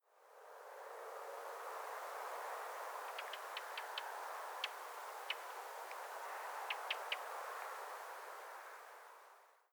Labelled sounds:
Ring Ouzel (Turdus torquatus)
- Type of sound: alarm call
- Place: Nationalpark Schwarzwald, Baden-Württemberg, Germany
- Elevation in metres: 1000
- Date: 2016-10-09 12:10